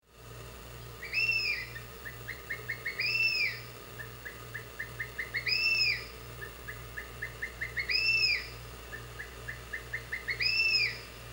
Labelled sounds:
Black Hawk-Eagle (Spizaetus tyrannus)
- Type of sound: song
- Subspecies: tyrannus
- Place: Capanema, Paraná, Brazil
- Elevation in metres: 340
- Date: 2017-04-18 14:30